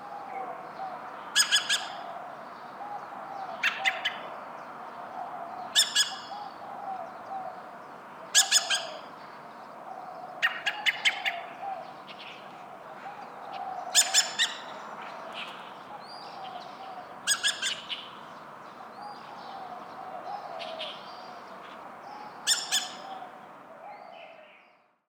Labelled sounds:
Dusky Thrush (Turdus eunomus)
- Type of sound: call